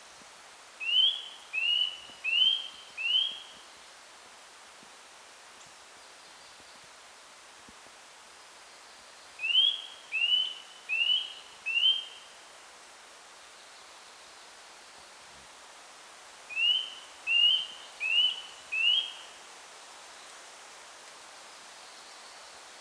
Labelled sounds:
Eurasian Nuthatch (Sitta europaea)
- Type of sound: call, song
- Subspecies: asiatica
- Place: Khinganskiy Zapovednik, Russian Federation
- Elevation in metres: 170
- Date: 2017-05-13 08:00
- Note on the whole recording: Presumably this (sub)species. All birds are mostly white, so no amurensis ssp, and Siberian Nuthatch S. arctica occurs further in the North